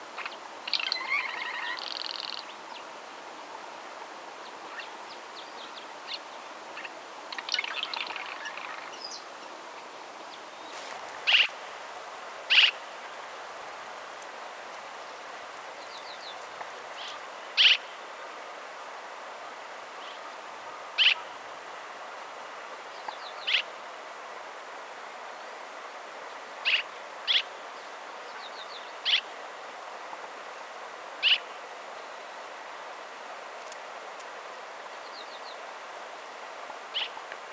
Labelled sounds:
Greater Striped Swallow (Cecropis cucullata)
- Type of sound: call, song
- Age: adult
- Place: Houdenbek Farm campsite, Breede River DC, Cape Winelands, Western Cape, South Africa
- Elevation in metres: 1000
- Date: 2019-10-22 06:54